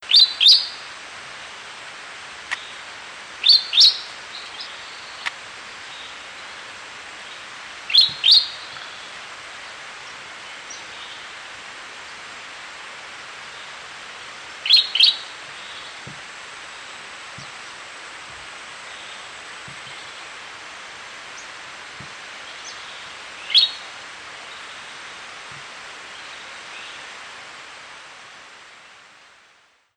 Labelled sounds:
Scaly-breasted Bulbul (Ixodia squamata)
- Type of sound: call
- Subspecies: webberi
- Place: Tasik Pedu, Malaysia
- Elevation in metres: 130
- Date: 2017-11-19 11:30